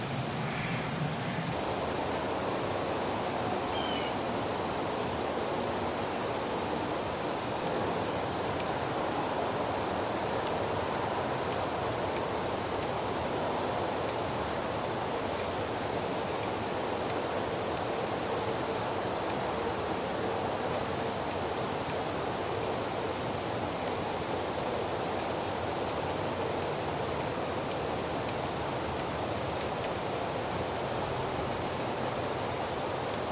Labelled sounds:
Dark-eyed Junco (Junco hyemalis)
- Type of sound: call
- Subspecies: hyemalis
- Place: Oklahoma City, Oklahoma County, Oklahoma, United States
- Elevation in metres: 360
- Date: 2014-11-06 09:00
- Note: Small group of slate-colored Juncos, softly calling. 3-4m high in Eastern Red ceder